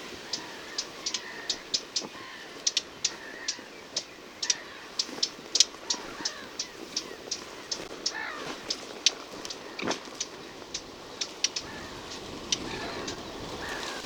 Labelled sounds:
Lesser Whitethroat (Curruca curruca)